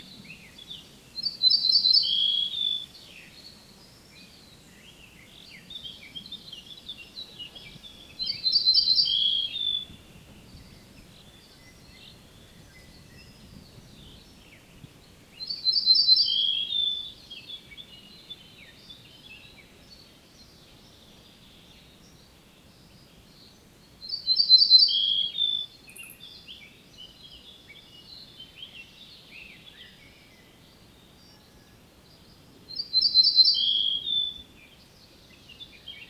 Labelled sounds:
Ortolan Bunting (Emberiza hortulana)
- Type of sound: song
- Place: Dahme-Spreewald (near Heidesee), Brandenburg, Germany
- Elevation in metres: 40
- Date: 2018-06-18 08:43